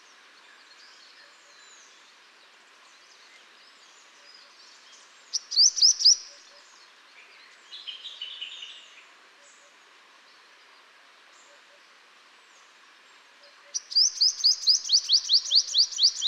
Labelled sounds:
Purple Sunbird (Cinnyris asiaticus)
- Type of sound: song